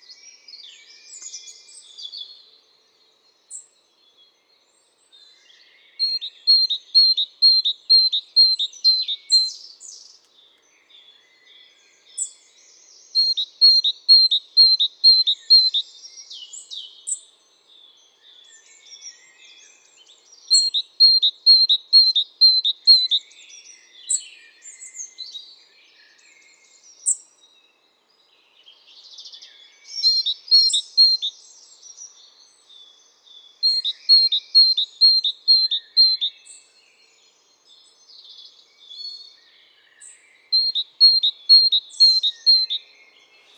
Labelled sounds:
Great Tit (Parus major)
- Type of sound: song